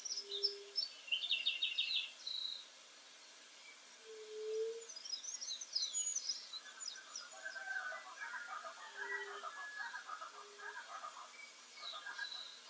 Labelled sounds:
White-tipped Dove (Leptotila verreauxi)
- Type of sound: song